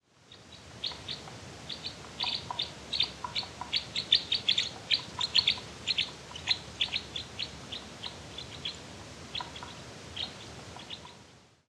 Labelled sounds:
Red Crossbill (Loxia curvirostra)
- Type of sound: flight call
- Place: Degersjön, Umeå Municipality, Västerbottens län, Sweden
- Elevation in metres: 50
- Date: 2024-03-09 10:00
- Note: SNR 34dB (ISO/ITU), Call type N4/C